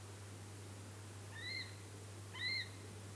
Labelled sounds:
Little Grebe (Tachybaptus ruficollis)
- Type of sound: nocturnal flight call
- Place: Arrondissement Brugge (near Brugge), West-Vlaanderen, Vlaams Gewest, Belgium
- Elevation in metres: 10
- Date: 2024-05-06 01:30